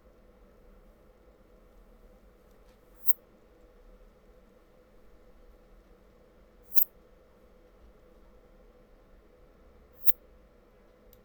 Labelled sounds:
Poecilimon affinis
- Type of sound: calling song